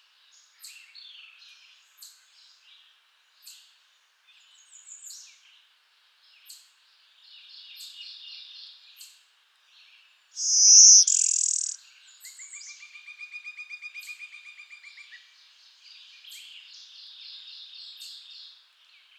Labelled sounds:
Blue-winged Warbler (Vermivora cyanoptera)
- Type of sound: song